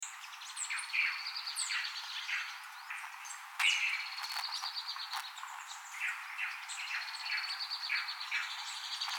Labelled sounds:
Greenish Tyrannulet (Phyllomyias virescens)
- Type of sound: song?
- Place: Brazil trail between Hotel Donati and Hotel Simon, Itatiaia NP, RJ, Brazil
- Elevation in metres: 1000
- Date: 2010-08-27 07:26